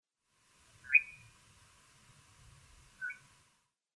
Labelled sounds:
European Nightjar (Caprimulgus europaeus)
- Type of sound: call
- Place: Viksta, Uppland, Sweden
- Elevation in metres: 50
- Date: 2011-06-28 23:45